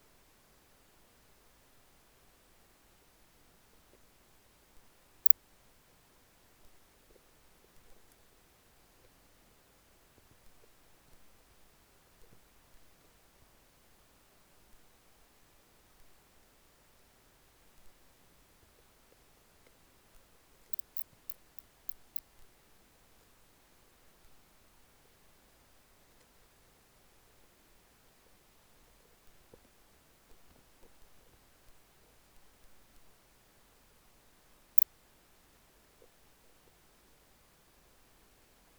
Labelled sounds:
Poecilimon martinae
- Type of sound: calling song